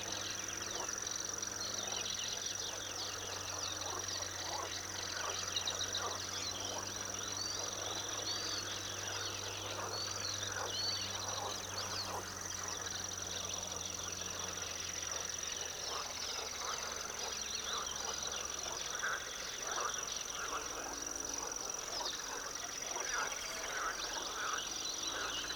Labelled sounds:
Common Grasshopper Warbler (Locustella naevia)
- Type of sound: song